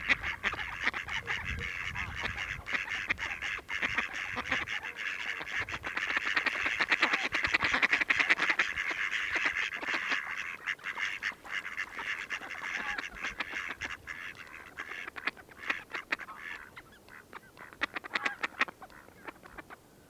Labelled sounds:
Mallard (Anas platyrhynchos)
- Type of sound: call